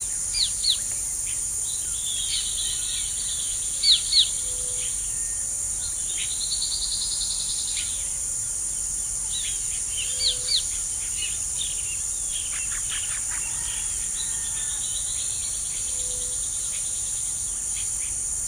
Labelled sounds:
Silvered Antbird (Sclateria naevia)
- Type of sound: song
- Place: Río Guayuyaco, Vereda Nápoles, Colombia
- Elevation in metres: 320
- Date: 2017-02-11 07:00
- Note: Bosque de galería en afluente del río La Tortuga, vegetación baja y bejucos, rodeado de potreros y cerca a bosque tropical húmedo primario de piedemonte